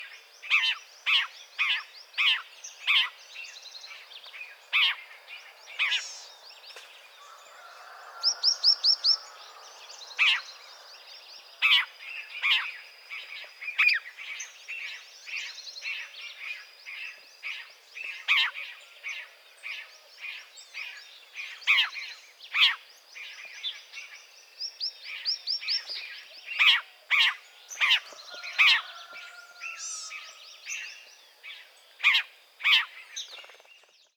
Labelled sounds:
White-edged Oriole (Icterus graceannae)
- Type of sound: call
- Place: Jorupe NR, Loja, Ecuador
- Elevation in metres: 650
- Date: 2022-02-26 06:30